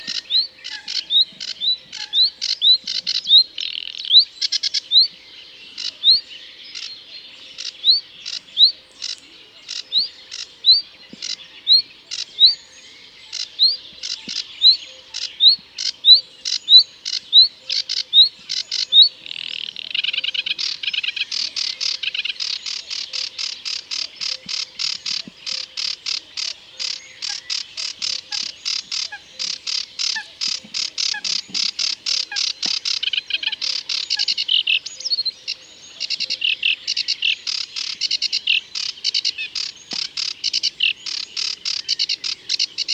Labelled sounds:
Sedge Warbler (Acrocephalus schoenobaenus)
- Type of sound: song
- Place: Les Bréviaires, Yvelines, Île-de-France, France
- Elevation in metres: 170
- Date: 2018-05-13 06:30